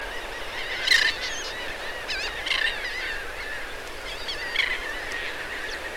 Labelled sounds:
Royal Tern (Thalasseus maximus)
- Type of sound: call
- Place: Boca del Cielo, Chiapas, Mexico
- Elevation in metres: 0
- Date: 2001-03-17 11:30
- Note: ID certainty 100%. (Archiv. tape 123 side B track 61 seq. A)